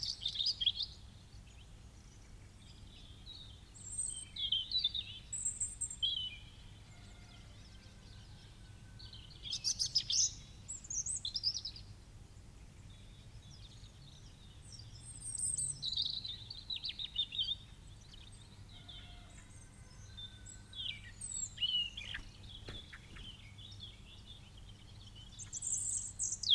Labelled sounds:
European Robin (Erithacus rubecula)